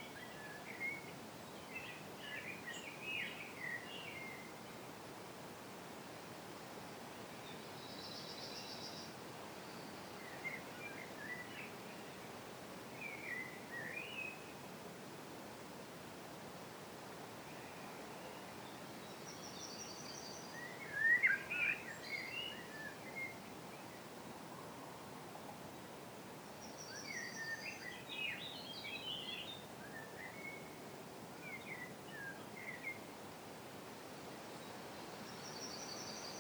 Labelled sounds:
Common Blackbird (Turdus merula)
- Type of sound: song